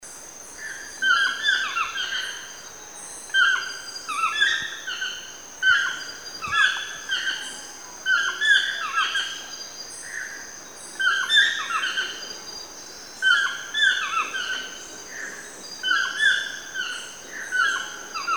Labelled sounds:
Yellow-throated Toucan (Ramphastos ambiguus)
- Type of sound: song
- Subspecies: swainsonii
- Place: Esmeraldas: Reserva Canandé, Ecuador
- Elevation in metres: 312
- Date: 2021-11-18 07:21